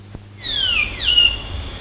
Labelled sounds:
Band-tailed Manakin (Pipra fasciicauda)
- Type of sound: call
- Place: Cocha Cashu Biological Station, Manu National Park, Peru
- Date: 2001-09-07
- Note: single call from lek. Habitat: Evergreen lowland forest, Flood plain forest. Ref: CC6A026